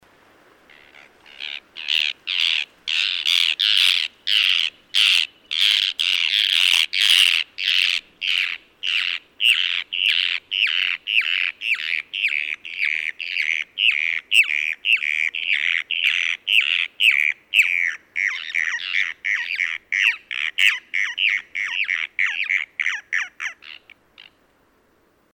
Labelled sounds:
Brown Cacholote (Pseudoseisura lophotes)
- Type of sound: duet, song
- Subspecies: argentina
- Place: Brazil Barra do Quaraí, Brazil
- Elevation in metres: 50
- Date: 2004-08-26 11:37